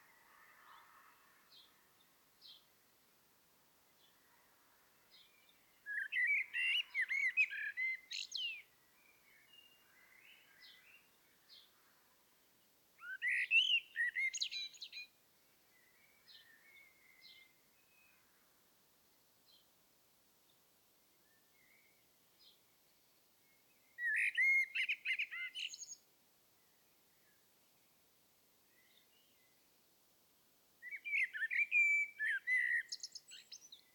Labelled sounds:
Common Blackbird (Turdus merula)
- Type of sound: song